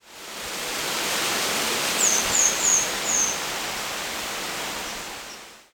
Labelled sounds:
Little Forktail (Enicurus scouleri)
- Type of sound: flight call
- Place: 武宣百崖槽大峡谷, Laibin, Guangxi, China
- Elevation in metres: 5
- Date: 2023-01-19 11:53
- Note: bird dabbing its bill in the stream, then flying off, calling The first reording of the species on XC? odd